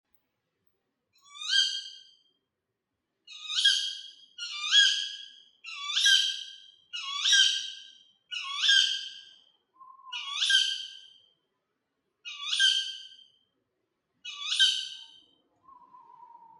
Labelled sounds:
Tawny Owl (Strix aluco)
- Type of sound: call, song
- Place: Strandskov (near Faxe Ladeplads), Faxe, Region Zealand, Denmark
- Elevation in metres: 10
- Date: 2023-09-16 22:00